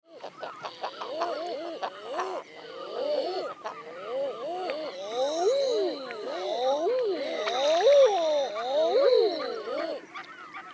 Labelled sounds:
Common Eider (Somateria mollissima)
- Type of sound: song
- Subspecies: mollissima
- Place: Vlieland, Vlieland, Friesland, Netherlands
- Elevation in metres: 0
- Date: 2016-05-05 19:30
- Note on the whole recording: Couple of males (~5) surrounding a female in courtship